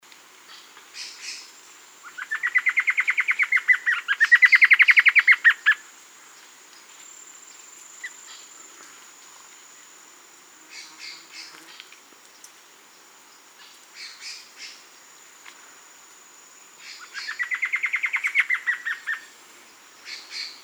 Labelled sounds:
Large-billed Antwren (Herpsilochmus longirostris)
- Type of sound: duet, song
- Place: Emas National Park, Goias state, Brazil
- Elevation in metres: 780
- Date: 2001-04-14 17:17
- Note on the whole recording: Gallery forest. Duet by pair, about 30 mins after playback. Interval between vocalizations now close to that of natural song